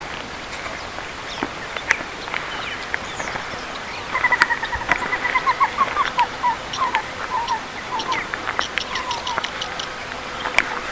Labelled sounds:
Common Gallinule (Gallinula galeata)
- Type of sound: call
- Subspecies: galeata
- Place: Bachaquero, Venezuela
- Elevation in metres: 0
- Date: 2011-03-14 08:30